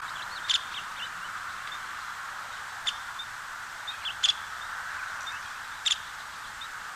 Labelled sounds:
Nuttall's Woodpecker (Dryobates nuttallii)
- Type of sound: call
- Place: San Diego area, CA 0 -, United States
- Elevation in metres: 100
- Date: 2007-02-22 11:10